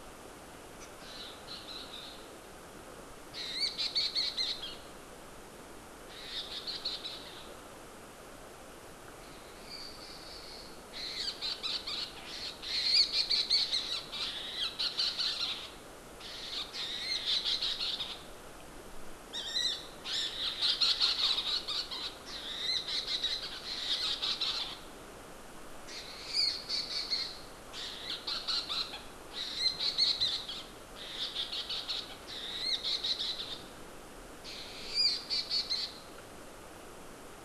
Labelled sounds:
Fork-tailed Storm Petrel (Hydrobates furcatus)
- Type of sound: song